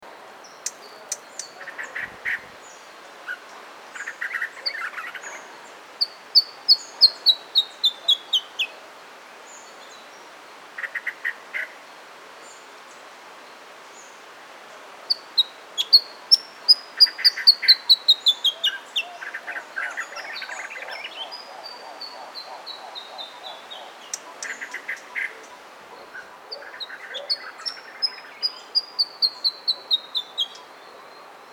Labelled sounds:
Olive Sunbird (Cyanomitra olivacea)
- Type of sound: song
- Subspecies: alfredi
- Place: Zomba Botanic Gardens area, Zomba, Southern Region, Malawi
- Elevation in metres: 1000
- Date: 2015-12-09 08:49